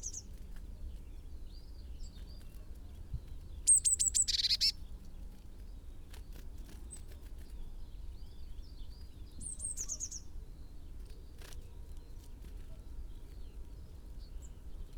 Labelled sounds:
Eurasian Blue Tit (Cyanistes caeruleus)
- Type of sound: call